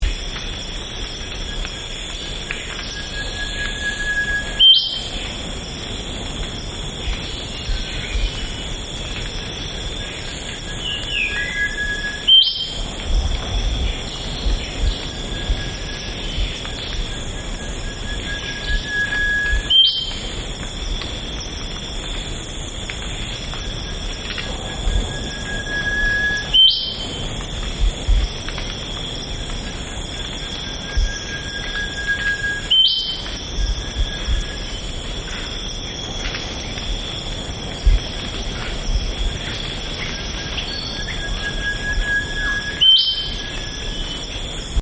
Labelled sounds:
Mangrove Whistler (Pachycephala cinerea)
- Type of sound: song
- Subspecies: butaloides
- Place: Panaitan I, Banten, Java, Indonesia
- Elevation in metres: 0
- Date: 1986-06-25 06:19